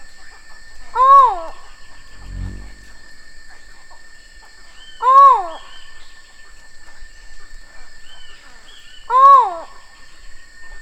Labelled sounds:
Collared Forest Falcon (Micrastur semitorquatus)
- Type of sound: song